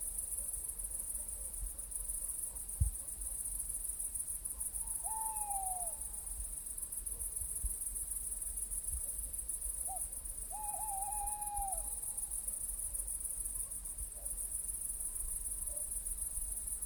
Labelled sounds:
Tawny Owl (Strix aluco)
- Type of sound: song